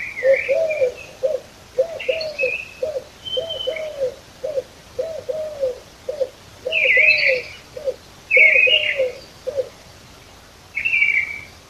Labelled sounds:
Eurasian Collared Dove (Streptopelia decaocto)